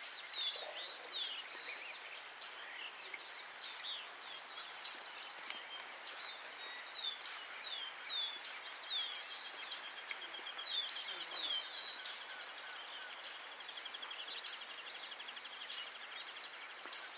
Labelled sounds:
Orange-browed Hemispingus (Kleinothraupis calophrys)
- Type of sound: song